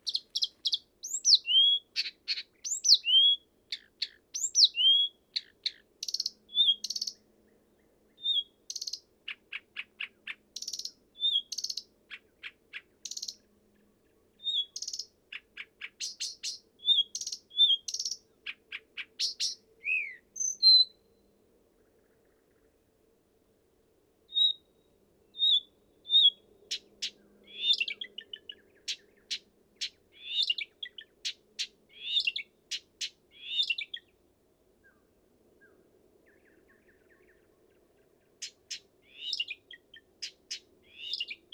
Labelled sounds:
Blyth's Reed Warbler (Acrocephalus dumetorum)
- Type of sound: song